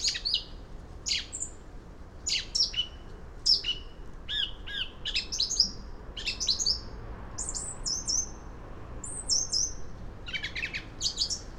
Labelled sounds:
Song Thrush (Turdus philomelos)
- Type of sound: song